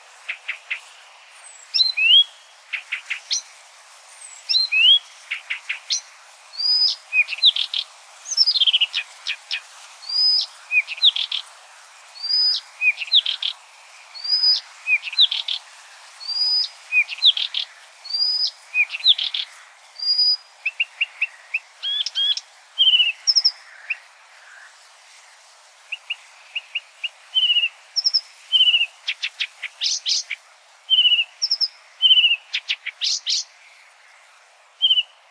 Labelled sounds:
Blyth's Reed Warbler (Acrocephalus dumetorum)
- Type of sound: song